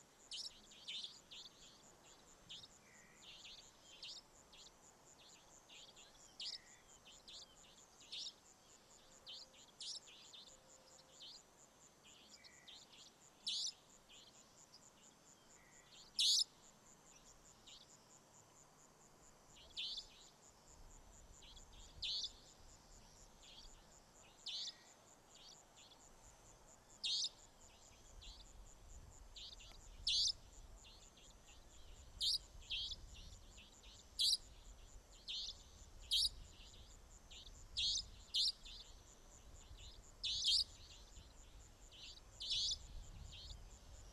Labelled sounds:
Savanna Nightjar (Caprimulgus affinis)
- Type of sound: song